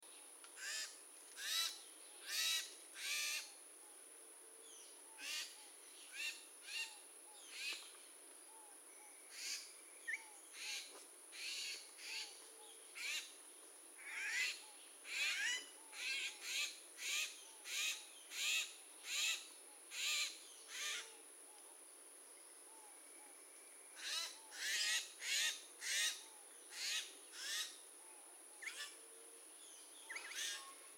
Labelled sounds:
Mexican Cacique (Cassiculus melanicterus)
- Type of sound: call
- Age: adult
- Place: Rancho Tierra Colorada, Mexico
- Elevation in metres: 800
- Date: 2021-09-21 09:30